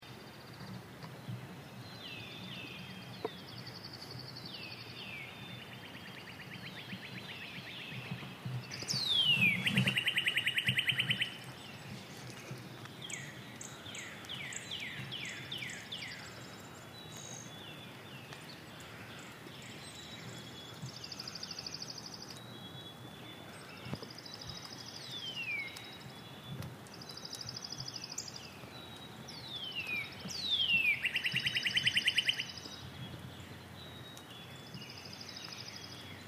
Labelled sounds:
Northern Cardinal (Cardinalis cardinalis)
- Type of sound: dawn song, song
- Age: adult
- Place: Jamestown, Chautauqua County, New York, United States
- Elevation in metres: 460
- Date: 2021-04-17 06:30
- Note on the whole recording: Low Cut Filter Used 250 Hz, Normalized to -3dB. Background Species: Chipping Sparrow, Black-capped Chickadee, American Crow, Barred Owl